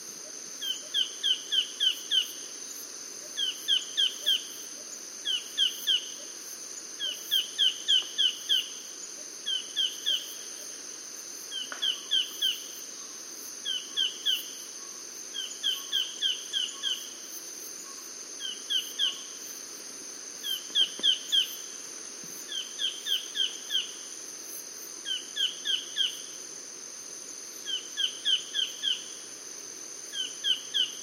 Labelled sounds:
Talaud Kingfisher (Todiramphus enigma)
- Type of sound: song
- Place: Beo, Kabupaten Kepulauan Talaud, Sulawesi Utara, Indonesia
- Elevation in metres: 30
- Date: 2017-07-22 19:00